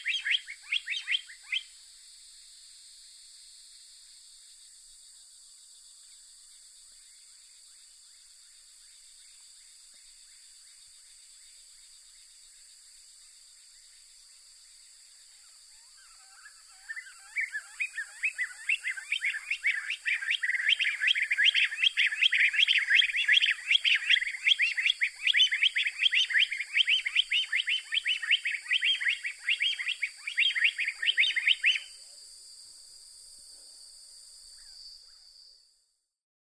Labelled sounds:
Stone Partridge (Ptilopachus petrosus)
- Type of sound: song